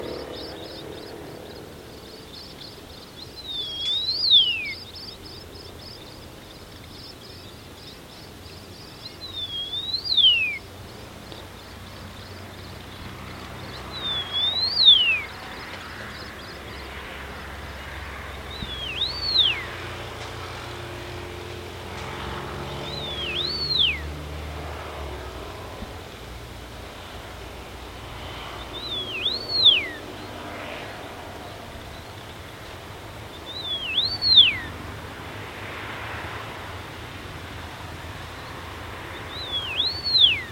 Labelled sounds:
Sunda Bush Warbler (Horornis vulcanius)
- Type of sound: song
- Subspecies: vulcanius
- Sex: male
- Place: Telaga Warna, Cisarua, Bogor, Jawa Barat, Indonesia
- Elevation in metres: 1400
- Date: 2015-07-12 09:00
- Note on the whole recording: Male singing in a small tree, surrounded by tea-plantation. Another bird, presumed female, was seen colecting nest material